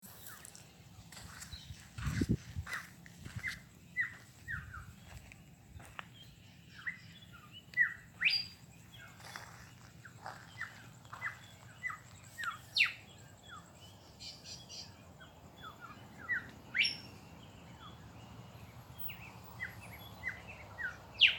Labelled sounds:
Mangrove Golden Whistler (Pachycephala melanura)
- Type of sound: dawn song
- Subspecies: robusta
- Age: adult
- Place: Nightcliff, Darwin Municipality, Northern Territory, Australia
- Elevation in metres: 10
- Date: 2022-03-12 06:31
- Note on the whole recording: singing from within mangroves, at landward edge